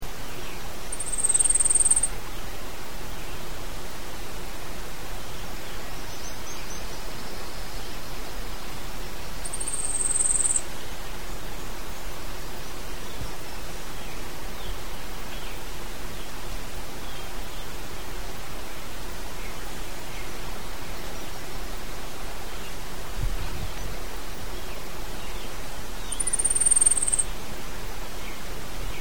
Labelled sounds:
Pearled Treerunner (Margarornis squamiger)
- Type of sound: song
- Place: Río Milluni low camp, near Titi Amaya; Inquisivi, La Paz, Bolivia
- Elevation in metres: 3100
- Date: 1993-11-21 8:00